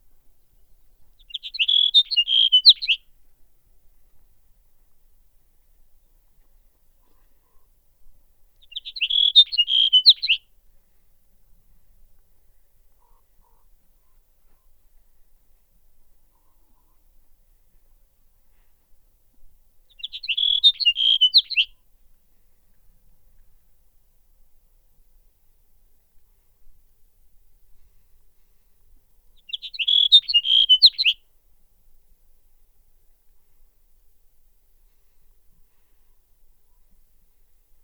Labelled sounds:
Sagebrush Sparrow (Artemisiospiza nevadensis)
- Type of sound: song